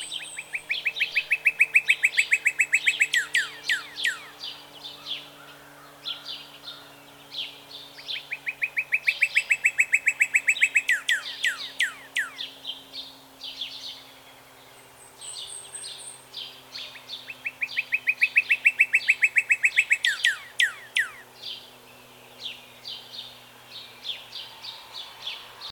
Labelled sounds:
Northern Cardinal (Cardinalis cardinalis)
- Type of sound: song